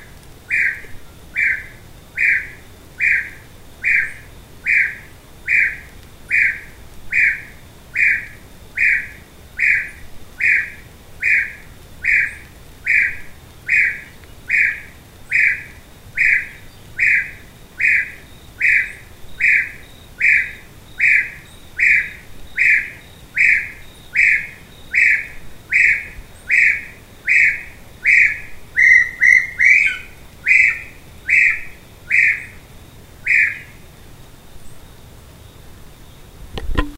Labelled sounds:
Tawny-breasted Tinamou (Nothocercus julius)
- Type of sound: song